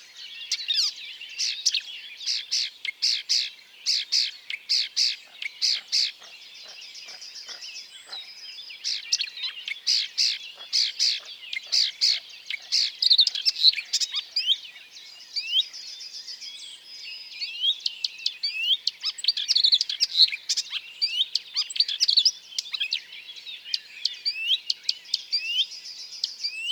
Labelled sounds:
Marsh Warbler (Acrocephalus palustris)